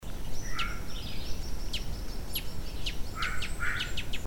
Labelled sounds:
Social Flycatcher (Myiozetetes similis)
- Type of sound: song
- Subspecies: pallidiventris
- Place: Praia do Felix, Ubatuba, Sao Paulo, Brazil
- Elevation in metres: 2
- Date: 2004-02-16 07:00